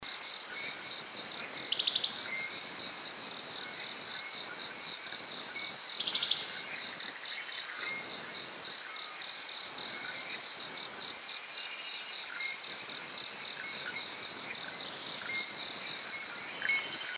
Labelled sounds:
Bukidnon Woodcock (Scolopax bukidnonensis)
- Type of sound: nocturnal flight call
- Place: New Bataan, Compostela Valley, Davao Region, Philippines
- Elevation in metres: 1100
- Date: 2020-02-14 05:30